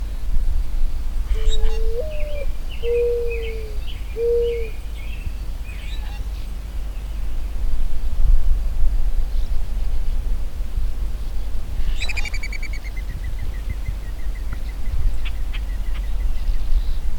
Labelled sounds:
Mourning Dove (Zenaida macroura)
- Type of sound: song
- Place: Michigan, St. Clair County, United States
- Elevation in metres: 250
- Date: 2008-05-29
- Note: Wing whistle at end